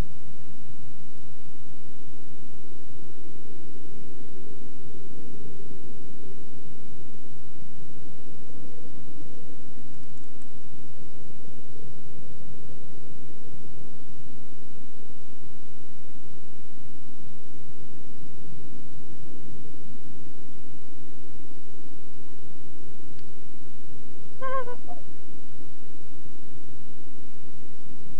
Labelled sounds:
Whooper Swan (Cygnus cygnus)
- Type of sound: call